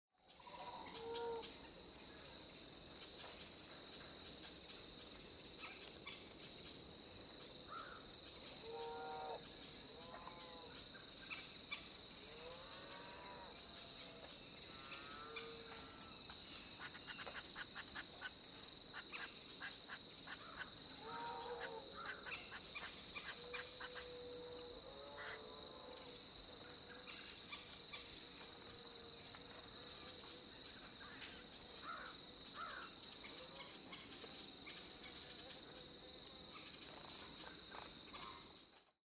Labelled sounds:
Orange-crowned Warbler (Leiothlypis celata)
- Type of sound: call
- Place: River Lakes Conservation Area near Viera, Brevard Co, Florida, United States
- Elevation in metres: 0
- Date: 2016-11-29 07:24